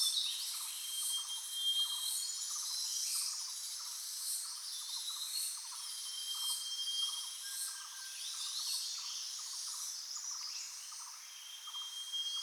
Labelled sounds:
Green Cochoa (Cochoa viridis)
- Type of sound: song